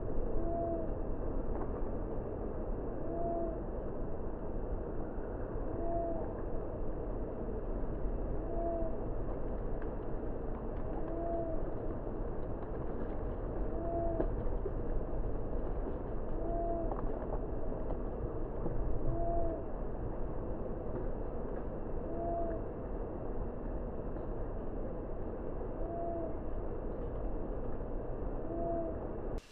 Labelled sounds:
Grey-headed Dove (Leptotila plumbeiceps)
- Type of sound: song
- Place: Reserva la Florida, Tapijulapa, Tacotalpa, Tabasco, Mexico
- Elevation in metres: 70
- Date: 2024-04-07 10:41
- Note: i guess but it must be that, not a Blue ground dove